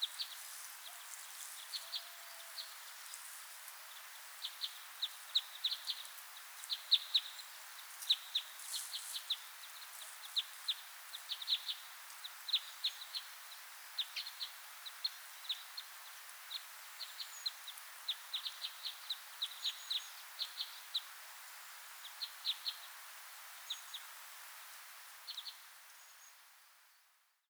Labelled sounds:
Red Crossbill (Loxia curvirostra)